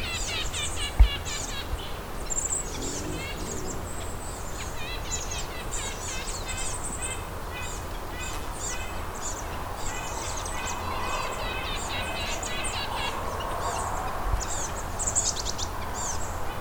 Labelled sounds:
Red-breasted Nuthatch (Sitta canadensis)
- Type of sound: call